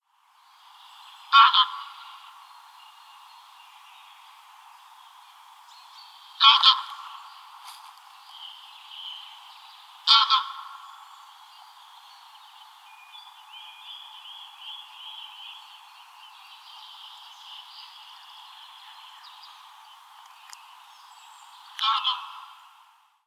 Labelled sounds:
Greylag Goose (Anser anser)
- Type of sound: call
- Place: Riesewohld, Dithmarschen, Schleswig-Holstein, Germany
- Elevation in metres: 35
- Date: 2011-04-07
- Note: flying above the forest. Sound was trapped